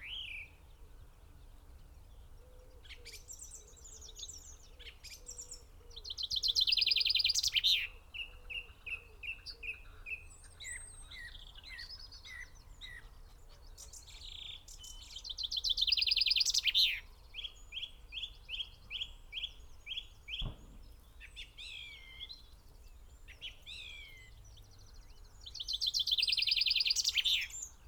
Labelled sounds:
Common Chaffinch (Fringilla coelebs)
- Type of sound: song